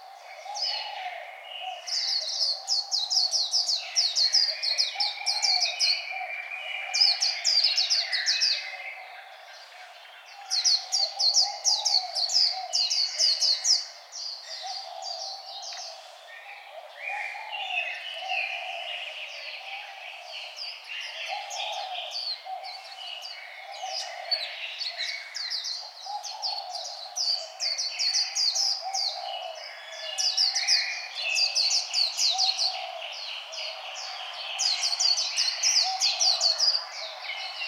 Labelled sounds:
Swinhoe's White-eye (Zosterops simplex)
- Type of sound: dawn song